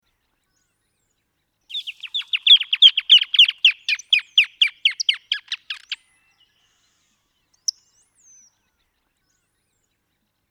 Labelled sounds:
Chestnut-backed Thornbird (Phacellodomus dorsalis)
- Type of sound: call, song
- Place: Hacienda Limón, west of Balsas, Cajamarca, Peru
- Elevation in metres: 2100
- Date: 2012-10-29 07:30
- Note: natural vocalizations; song duet from a pair of birds and one call from one of the pair. While singing the birds were perched in the middle of a large bush in dry brushy habitat